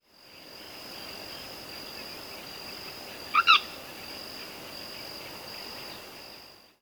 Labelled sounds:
Common Moorhen (Gallinula chloropus)
- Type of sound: call
- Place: Marjal dels Moros (Sagunt), Valencia, Comunidad Valenciana, Spain
- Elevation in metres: 0
- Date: 2020-06-18 04:04